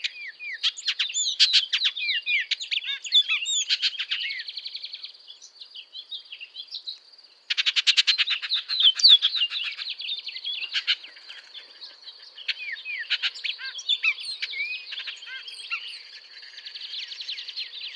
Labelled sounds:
Bullock's Oriole (Icterus bullockii)